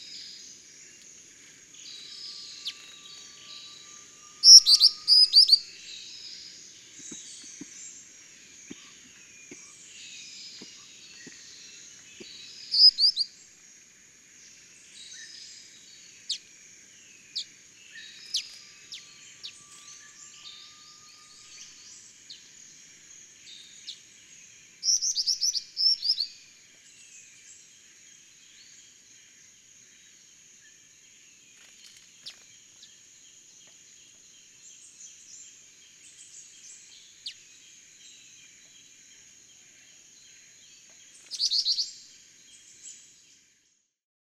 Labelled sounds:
Black-winged Flycatcher-shrike (Hemipus hirundinaceus)